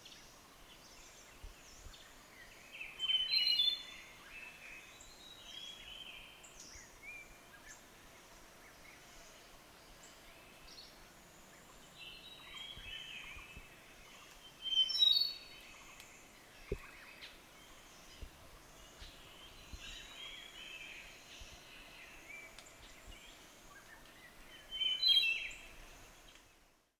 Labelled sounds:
White-tailed Robin (Myiomela leucura)
- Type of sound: song